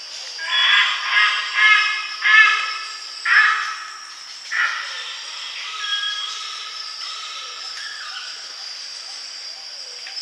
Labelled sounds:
Black-billed Brushturkey (Talegalla fuscirostris)
- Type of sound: call